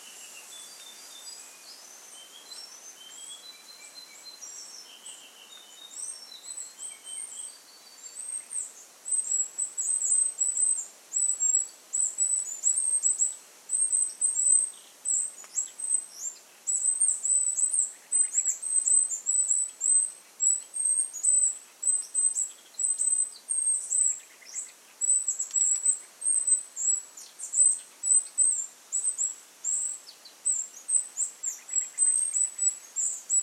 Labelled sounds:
Bagobo Babbler (Leonardina woodi)
- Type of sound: song
- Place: New Bataan, Compostela Valley, Davao Region, Philippines
- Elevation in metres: 1300
- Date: 2020-02-12 07:32